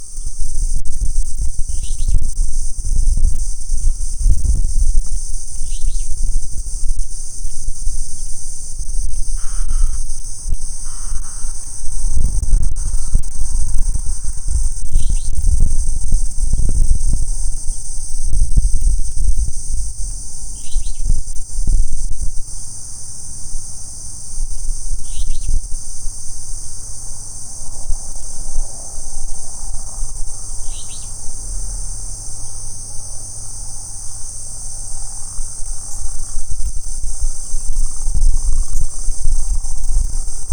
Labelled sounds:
Alder Flycatcher (Empidonax alnorum)
- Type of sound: call, song
- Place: 1 (near Elm Grove), Bossier Parish, Louisiana, United States
- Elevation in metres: 40
- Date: 2013-08-09 07:20
- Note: Noise. Same as XC215899 Cut just after